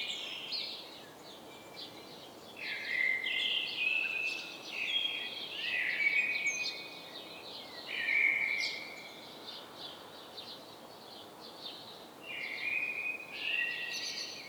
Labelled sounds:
Common Blackbird (Turdus merula)
- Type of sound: song